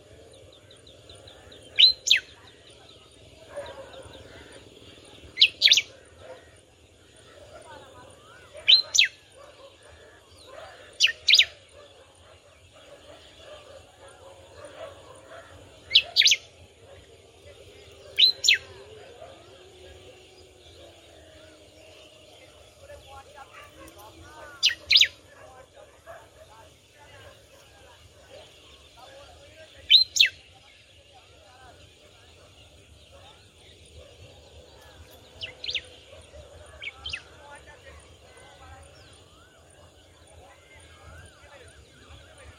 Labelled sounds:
Bristled Grassbird (Schoenicola striatus)